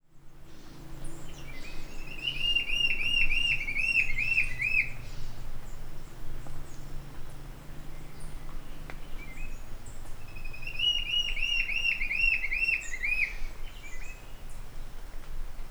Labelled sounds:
Brown-billed Scythebill (Campylorhamphus pusillus)
- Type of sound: song
- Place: Amagusa Reserve Pichincha, Ecuador
- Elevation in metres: 1300
- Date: 2023-11-17 14:43